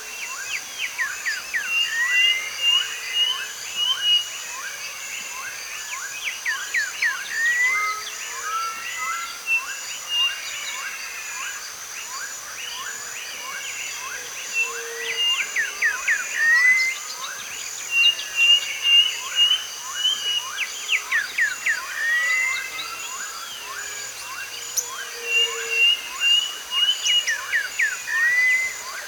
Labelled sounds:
Striped Cuckoo (Tapera naevia)